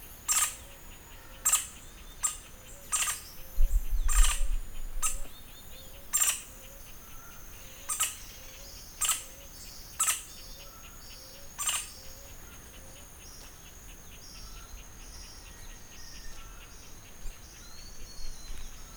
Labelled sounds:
Crimson-crested Woodpecker (Campephilus melanoleucos)
- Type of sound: song